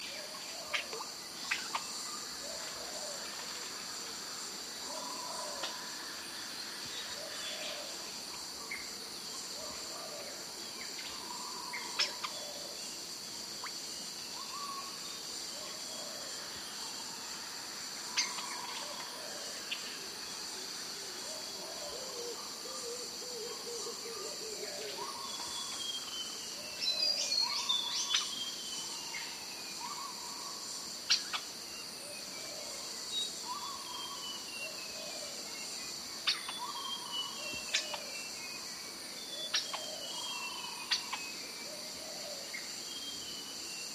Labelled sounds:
White-browed Crake (Poliolimnas cinereus)
- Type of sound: call
- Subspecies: cinerea
- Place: Lake Welenas, Welalahu, Manufahi, East Timor
- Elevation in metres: 40
- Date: 2005-06-12 08:05